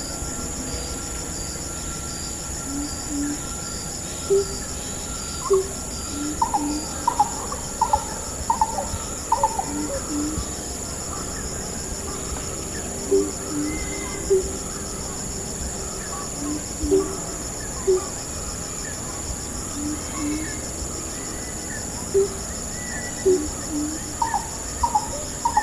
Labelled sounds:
Lesser Coucal (Centropus bengalensis)